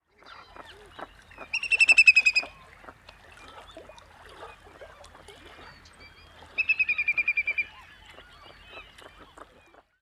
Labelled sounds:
Eurasian Whimbrel (Numenius phaeopus)
- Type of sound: flight call
- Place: Lövöbådan, Västerbottens län, Sweden
- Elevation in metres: 0
- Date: 2020-05-08 07:00